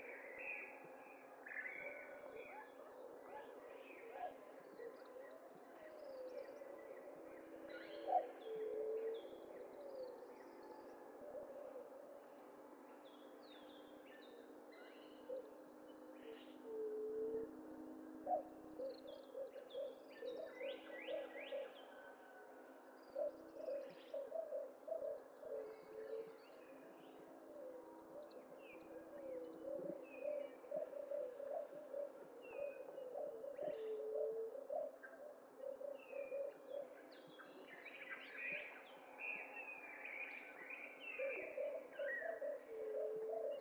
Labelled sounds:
Russet-crowned Motmot (Momotus mexicanus)
- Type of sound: call